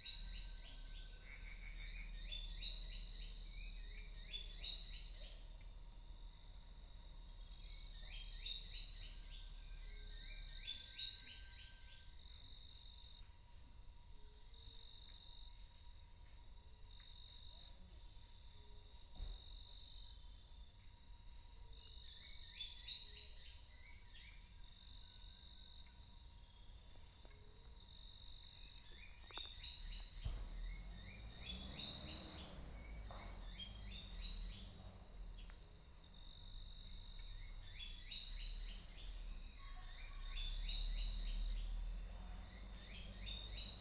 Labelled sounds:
Grey-throated Leaftosser (Sclerurus albigularis)
- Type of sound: song